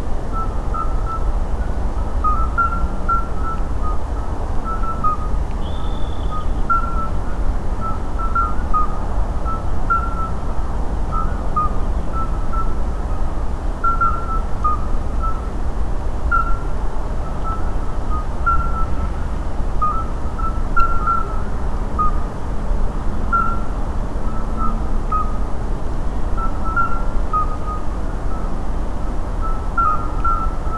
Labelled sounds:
Water Rail (Rallus aquaticus)
- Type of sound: nocturnal flight call